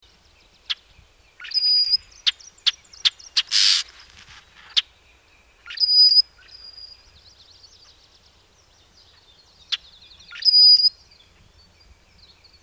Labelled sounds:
Rusty Blackbird (Euphagus carolinus)
- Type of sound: call
- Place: South Bay Bog, Coos Co., New Hampshire, United States
- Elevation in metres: 500
- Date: 2010-06-09 06:30
- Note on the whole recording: harsh agitation calls as a male bird was strafed by a Common Grackle; also 'chek' and whistle calls